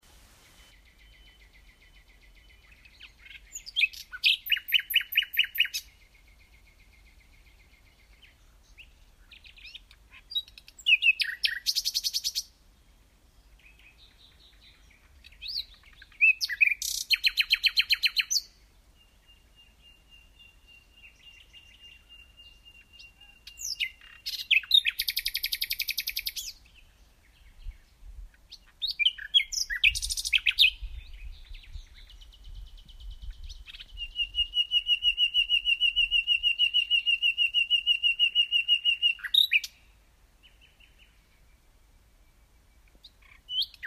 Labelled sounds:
Common Nightingale (Luscinia megarhynchos)
- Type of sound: song
- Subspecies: megarhynchos
- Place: Fingringhoe Wick, United Kingdom
- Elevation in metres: 20
- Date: 2017-05-07 00:30